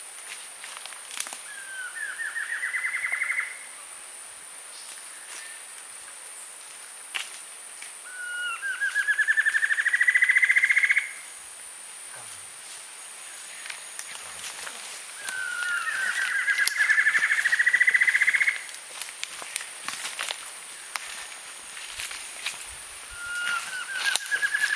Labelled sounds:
Common Paradise Kingfisher (Tanysiptera galatea)
- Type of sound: song